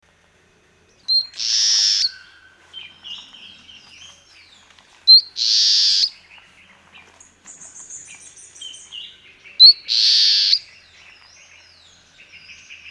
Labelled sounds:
Ochre-rumped Antbird (Drymophila ochropyga)
- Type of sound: song
- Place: Intervales State Park, Sao Paolo, Brazil
- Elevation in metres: 850
- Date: 2014-09-30 08:50
- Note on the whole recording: natural vocalization; song from a male bird moving low through a dense (but not very tall) patch of bamboo in tall humid forest